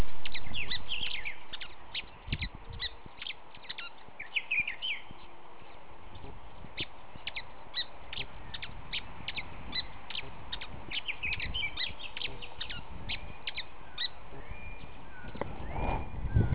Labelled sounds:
Buffy Hummingbird (Leucippus fallax)
- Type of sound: song
- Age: adult
- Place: Taratara, Venezuela
- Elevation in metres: 40
- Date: 2019-07-24 10:00
- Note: Un individuo adulto